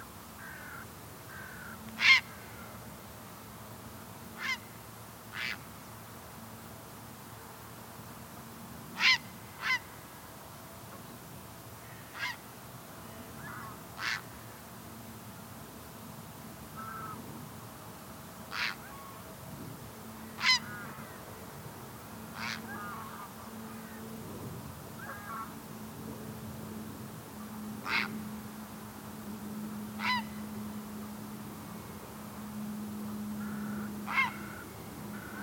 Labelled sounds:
Grey Heron (Ardea cinerea)
- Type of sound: flight call
- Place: Kalmthout, Antwerpen, Vlaanderen, Belgium
- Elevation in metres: 20
- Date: 2020-08-31 08:00